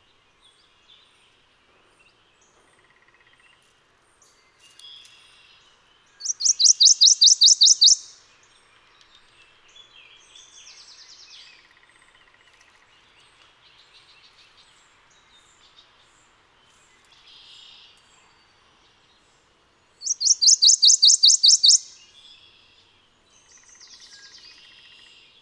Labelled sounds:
Prothonotary Warbler (Protonotaria citrea)